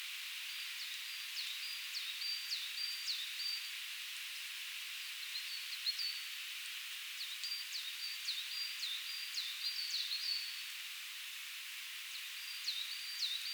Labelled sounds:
Coal Tit (Periparus ater)
- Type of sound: song
- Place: Baikal Ringing Station, Tankhoy, Irkutsk, Russian Federation
- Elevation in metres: 440
- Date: 2018-05-24 17:16